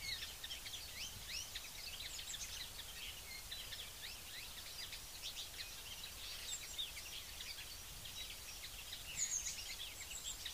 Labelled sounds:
Common Linnet (Linaria cannabina)